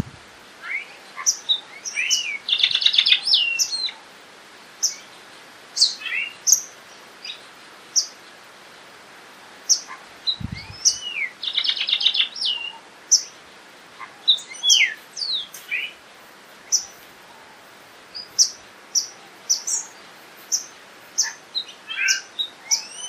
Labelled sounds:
Variable Oriole (Icterus pyrrhopterus)
- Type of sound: song